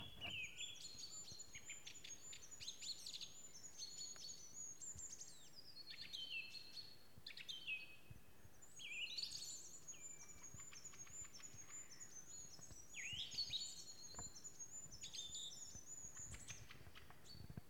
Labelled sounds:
Goldcrest (Regulus regulus)
- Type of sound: song
- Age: adult
- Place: Stornäset, Västernorrlands län, Sweden
- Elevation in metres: 0
- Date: 2021-05-08 05:00